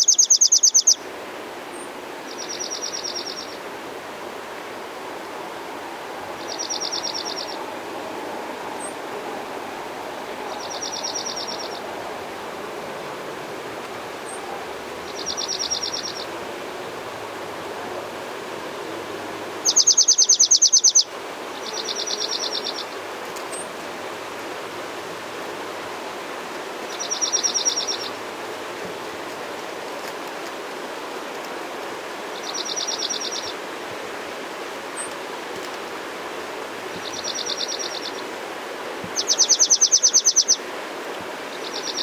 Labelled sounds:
Dark-eyed Junco (Junco hyemalis)
- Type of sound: song